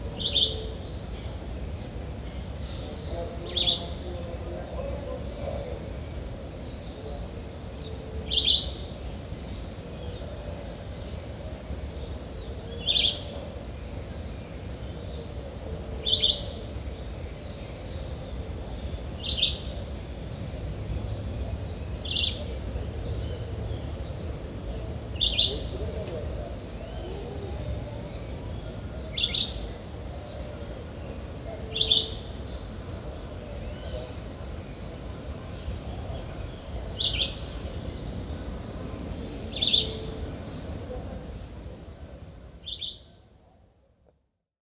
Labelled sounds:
Chivi Vireo (Vireo chivi)
- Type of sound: song